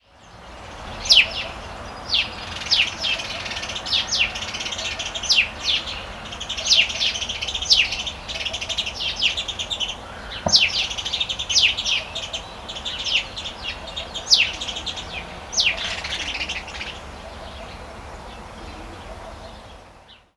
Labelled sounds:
House Sparrow (Passer domesticus)
- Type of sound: song
- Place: Rda. Sant Ramon - Miquel (near Sant Boi de Llobregat), Barcelona, Catalunya, Spain
- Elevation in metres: 30
- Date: 2020-04-11 07:00